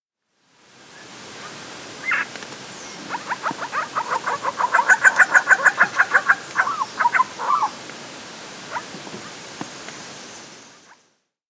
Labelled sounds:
Grey-crowned Babbler (Pomatostomus temporalis)
- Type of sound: call
- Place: Hillston, New South Wales, Australia
- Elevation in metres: 120
- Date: 2013-10-12 11:00